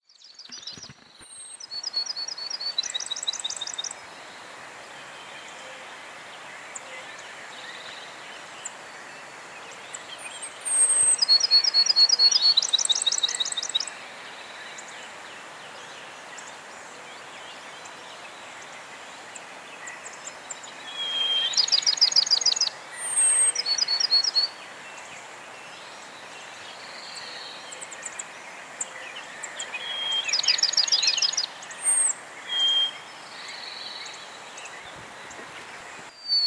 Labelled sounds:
Bachman's Sparrow (Peucaea aestivalis)
- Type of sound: song
- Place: Mayo, Lafayette County, Florida, United States
- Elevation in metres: 10
- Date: 2016-06-05 07:30
- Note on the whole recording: Two clips were appended together at approximately 0:34. Microphone clicks at beginning and end of both clips were removed. No other edit or filters were applied. The resulting file was exported as MP3. The original .wav files are available. The bird was in thinned, planted Slash Pines in which prescribed fire appears to have been used about a year ago. The understory relatively open with a wide variety of the expected shrubs and herbs. Patches of higher (shoulder height) shrubs remain. A recording was played a few times, but only until the local birds responded and began singing. What was presumably a male, in whose territory I suspect I stood, flew to a shrub approximately 20 feet from me. It was from there and nearby shrubs to which it flew and sang that the bird was recorded and photographs made